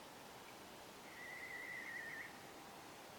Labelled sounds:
Western Barn Owl (Tyto alba)
- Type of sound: nocturnal flight call
- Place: Great Britain (near Allesley), West Midlands, England, United Kingdom
- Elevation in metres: 100
- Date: 2021-09-19 02:23
- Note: Recording was made from my garden in a semi-rural/suburban area on the outskirts of Coventry UK. The area borders farmland and is well wooded. Date 19/09/21, time 02:23. Weather conditions, cloudy, 14ºC, wind direction:SSE wind speed 4 km/h, visibility: very good (35km)